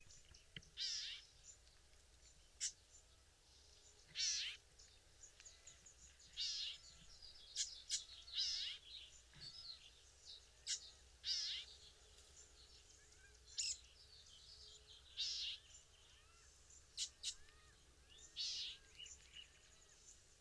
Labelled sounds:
Blue-grey Gnatcatcher (Polioptila caerulea)
- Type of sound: call, subsong
- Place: Ahome, Sinaloa, Mexico
- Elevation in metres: 50
- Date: 2020-03-14 09:00